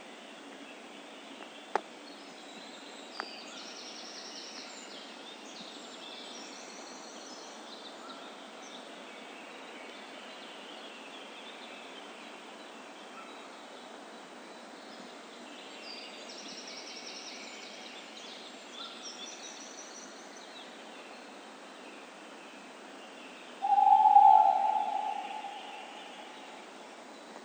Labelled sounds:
Tawny Owl (Strix aluco)
- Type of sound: song